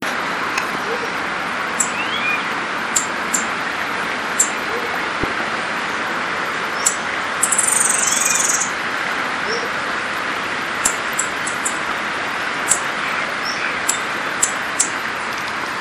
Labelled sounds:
Hooded Tanager (Nemosia pileata)
- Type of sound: song
- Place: Setor Samambaia, mata seca, perto da UFG-Agronomia, Goiânia-Goiás, Brazil
- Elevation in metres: 750
- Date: 2020-09-26 6:39